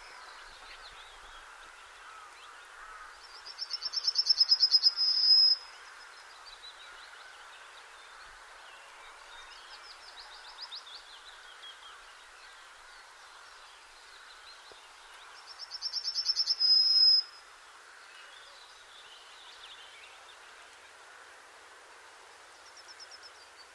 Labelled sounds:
Yellowhammer (Emberiza citrinella)
- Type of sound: song